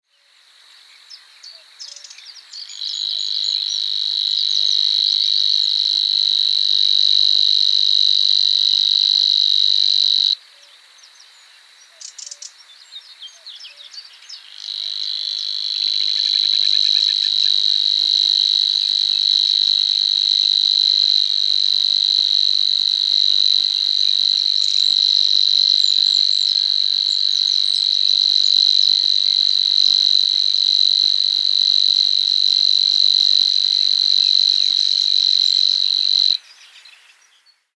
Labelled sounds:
Savi's Warbler (Locustella luscinioides)
- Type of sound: song
- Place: De Blankaart, Diksmuide, West-Vlaanderen, Belgium
- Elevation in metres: 0
- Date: 2019-04-29